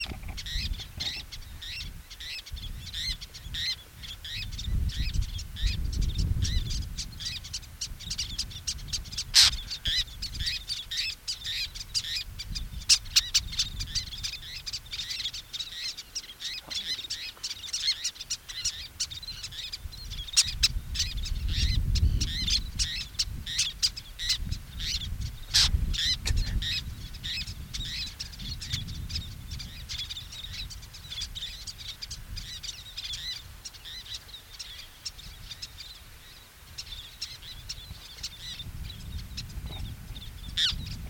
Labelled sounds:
Least Tern (Sternula antillarum)
- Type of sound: call
- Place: Sandy Hook, Monmouth Co., NJ, United States
- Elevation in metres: 0
- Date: 2020-06-05 08:00
- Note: Beach, Breeding Grounds, Birds Dive Bombing Me